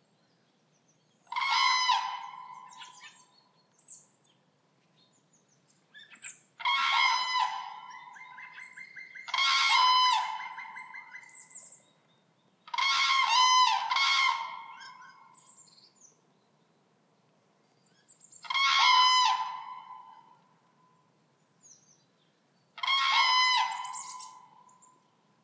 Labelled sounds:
Common Crane (Grus grus)
- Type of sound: call